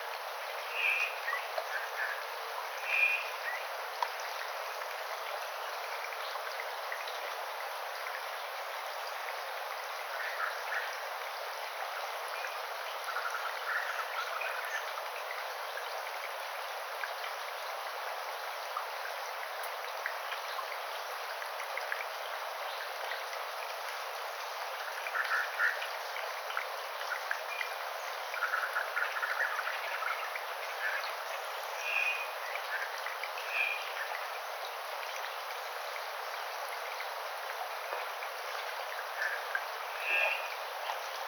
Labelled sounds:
Dark Batis (Batis crypta)
- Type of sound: call
- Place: Suni camp, Chita Forest, southern Udzungwa Scarp, Tanzania
- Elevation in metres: 1502
- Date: 2019-07-11 13:17
- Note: Volume increase applied using Audacity. Also, applied a Stop band filter. Adult (presumed) song and possible a young (or female) can be heard twice too